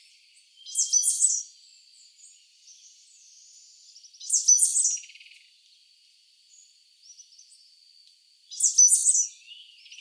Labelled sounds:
Dull-colored Grassquit (Asemospiza obscura)
- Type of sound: song
- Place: Mindo, Pichincha, Ecuador
- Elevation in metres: 1200
- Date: 2015-04-10 07:00